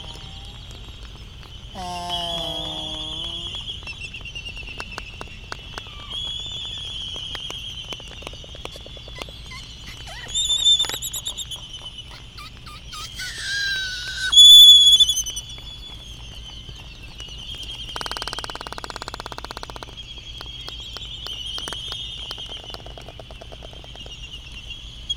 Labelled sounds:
Laysan Albatross (Phoebastria immutabilis)